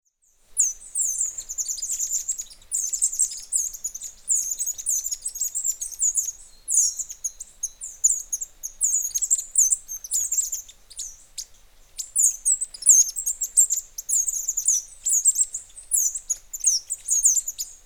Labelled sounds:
Gilt-edged Tanager (Tangara cyanoventris)
- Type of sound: call, song
- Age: adult, juvenile
- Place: Poções/Bahia, Brazil
- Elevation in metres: 1100
- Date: 2022-09-15 08:00